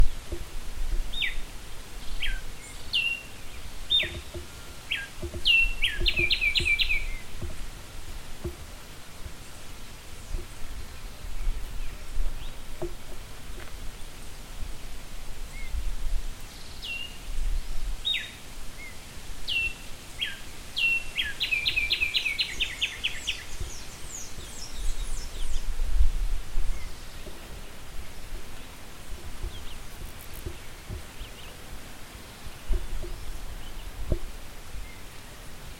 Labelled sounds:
Black-striped Sparrow (Arremonops conirostris)
- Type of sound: song
- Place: Distracción, La Guajira, Colombia
- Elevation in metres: 500
- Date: 2016-06-30 08:00